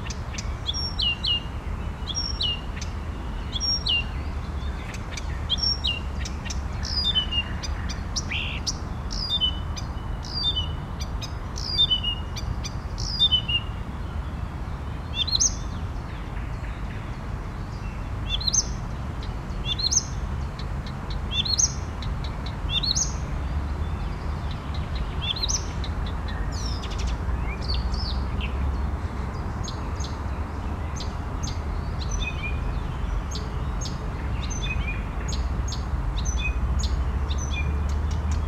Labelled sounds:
Blyth's Reed Warbler (Acrocephalus dumetorum)
- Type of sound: song